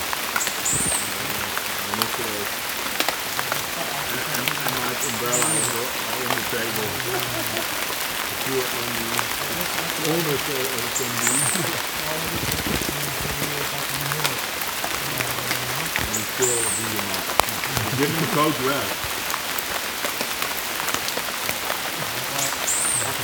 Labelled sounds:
Black-and-gold Tanager (Bangsia melanochlamys)
- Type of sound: song